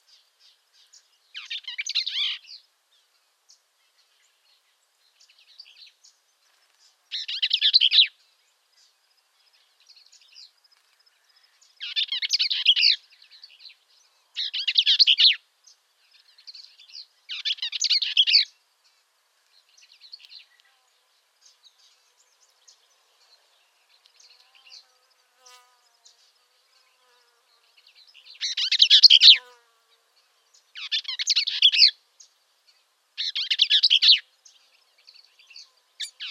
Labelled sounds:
Bell's Vireo (Vireo bellii)
- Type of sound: song